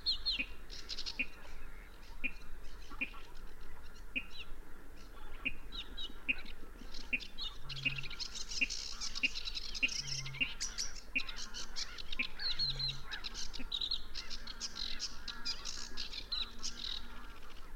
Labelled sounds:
Water Rail (Rallus aquaticus)
- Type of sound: call